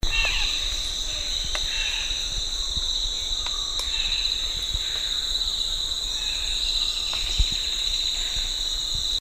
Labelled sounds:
Sapphire-rumped Parrotlet (Touit purpuratus)
- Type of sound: flight call
- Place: Itaituba, Para, Brazil
- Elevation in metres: 70
- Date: 2012-07-18 07:00